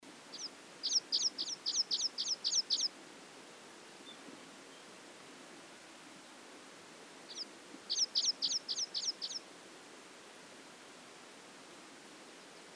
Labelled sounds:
Water Pipit (Anthus spinoletta)
- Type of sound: song
- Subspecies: spinoletta
- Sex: male
- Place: Cisna, Bieszczady County, Podkarpackie Voivodeship, Poland
- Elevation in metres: 1200
- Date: 2013-05-30 20:10
- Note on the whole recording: song composed with most obvious (rattling) type of syllables, by sitting male on the rock, ended with flight song, in the further background other male with the same timing of stanzas but with not so obvious song - similar to Meadow Pipit (Anthus pratensis)